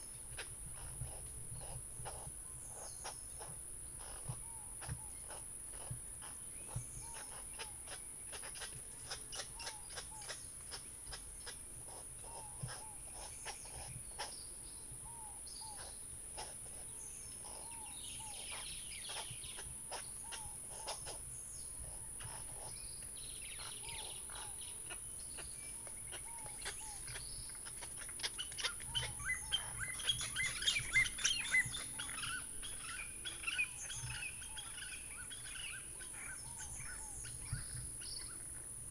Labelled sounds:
Groove-billed Ani (Crotophaga sulcirostris)
- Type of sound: call, song
- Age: adult
- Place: Rancho Tierra Colorada, Mexico
- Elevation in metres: 800
- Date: 2021-09-21 08:00